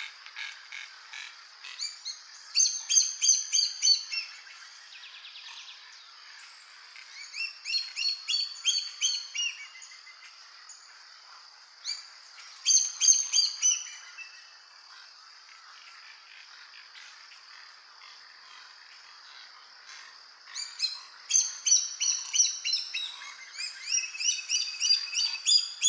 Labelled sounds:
Common Black Hawk (Buteogallus anthracinus)
- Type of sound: song